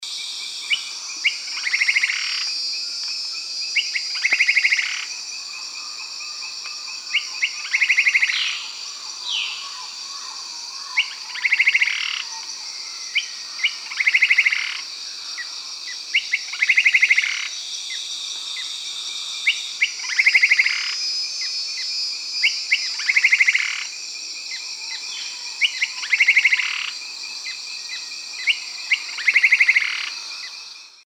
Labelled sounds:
Brown-rumped Foliage-gleaner (Automolus melanopezus)
- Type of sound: song
- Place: Reserva Extrativista Alto Juruá. Caipora, Brazil
- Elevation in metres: 230
- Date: 1999-09-20 08:20